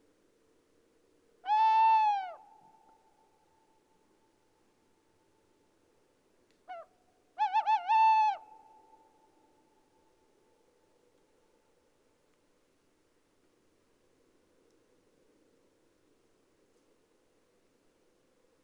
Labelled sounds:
Tawny Owl (Strix aluco)
- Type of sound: song